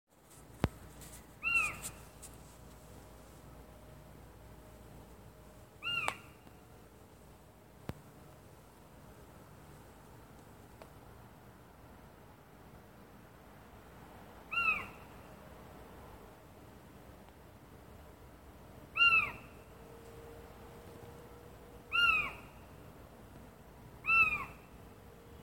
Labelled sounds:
Eurasian Scops Owl (Otus scops)
- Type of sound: alarm call
- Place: Podgorica, Podgorica, Montenegro
- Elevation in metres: 50
- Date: 2014-04-29 01:00